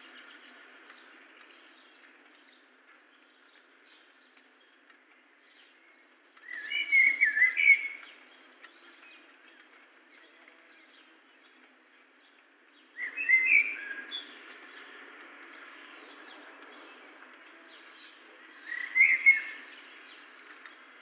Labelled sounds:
Common Blackbird (Turdus merula)
- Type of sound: song